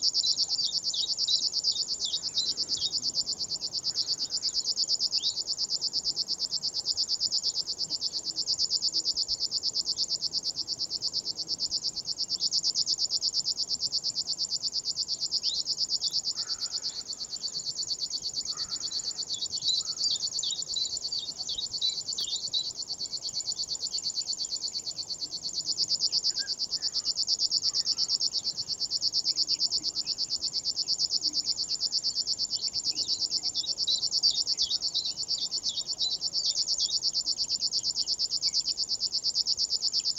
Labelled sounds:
River Warbler (Locustella fluviatilis)
- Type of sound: song